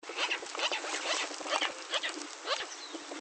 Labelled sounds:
Spotted Rail (Pardirallus maculatus)
- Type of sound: alarm call, call
- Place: Projeto Formoso, BR-242, Formoso do Araguaia, Tocantins, Brazil
- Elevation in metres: 190
- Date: 2022-07-14 11:30